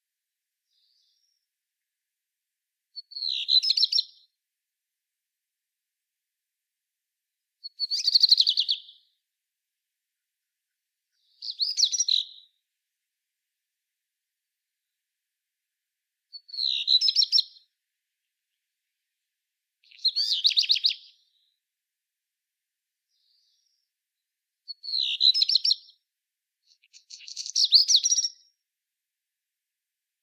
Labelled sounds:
Black Redstart (Phoenicurus ochruros)
- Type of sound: song